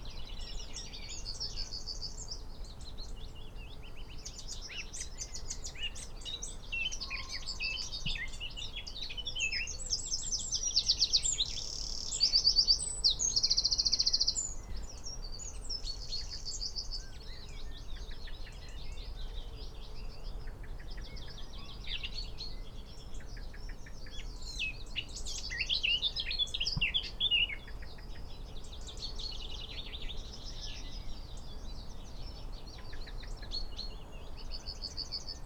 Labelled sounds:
Eurasian Blackcap (Sylvia atricapilla)
- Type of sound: song